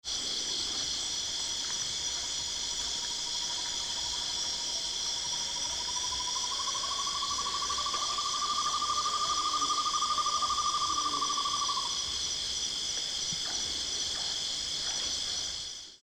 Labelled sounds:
Asian Barred Owlet (Glaucidium cuculoides)
- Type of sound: song
- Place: Prey Veng, Preah Vihear, Cambodia
- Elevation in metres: 90
- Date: 2012-12-26 21:42